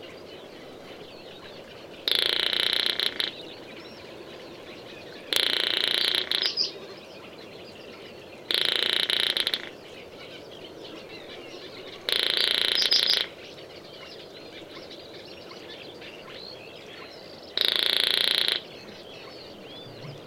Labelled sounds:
Baillon's Crake (Zapornia pusilla)
- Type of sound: song